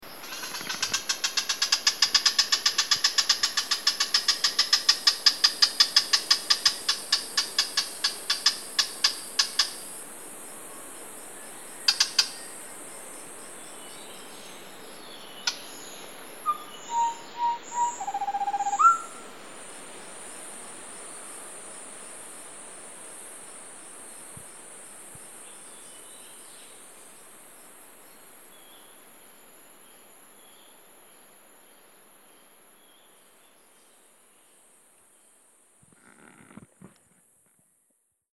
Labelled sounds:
Rufous-and-white Wren (Thryophilus rufalbus)
- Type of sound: song
- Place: Bocana de Puriscal, San José, Costa Rica
- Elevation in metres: 650
- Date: 2023-05-18 09:30